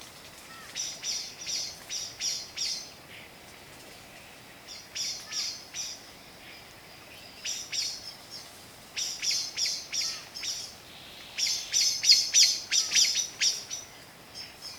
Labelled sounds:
Common Blackbird (Turdus merula)
- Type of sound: alarm call
- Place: Santa Maria, Tavira, Faro, Portugal
- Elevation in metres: 10
- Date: 2019-03-29 19:14
- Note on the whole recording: Gravador / Recorder - Zoom H1n - Microfones imbutidos - Built-in microphones Gravação feita em ribeiro ladeado por canaviais. / Recording made in a brook flanked by reeds